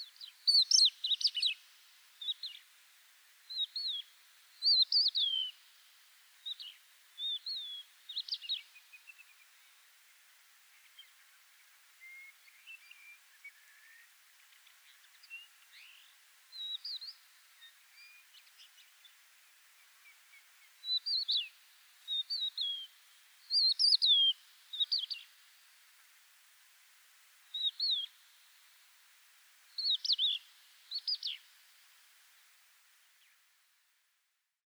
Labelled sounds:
Crested Lark (Galerida cristata)
- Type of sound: call